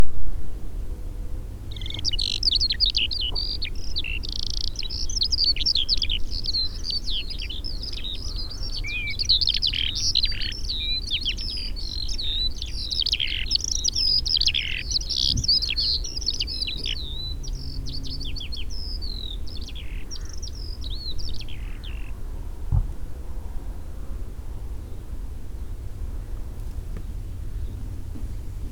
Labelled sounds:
Eurasian Skylark (Alauda arvensis)
- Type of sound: song
- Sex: male
- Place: Ryedale District (near Helperthorpe), North Yorkshire, England, United Kingdom
- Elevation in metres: 80
- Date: 2013-03-02 08:45
- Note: Skylark song ... not filtered ... parabolic ... clunk at start